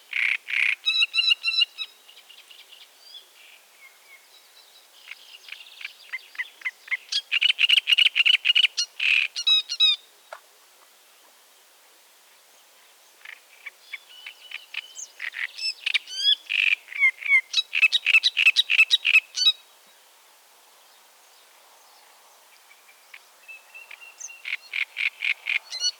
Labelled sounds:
Great Reed Warbler (Acrocephalus arundinaceus)
- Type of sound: song